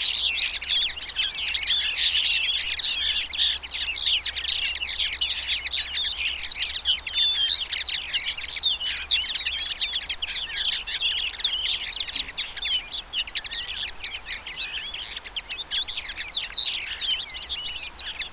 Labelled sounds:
Common Linnet (Linaria cannabina)
- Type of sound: subsong